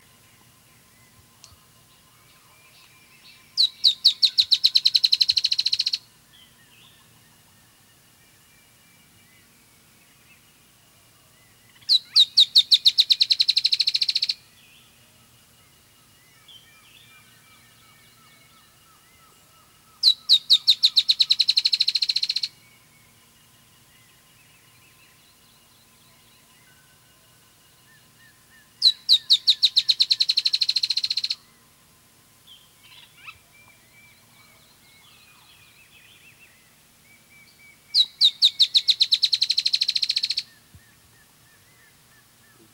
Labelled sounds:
Dusky-tailed Antbird (Drymophila malura)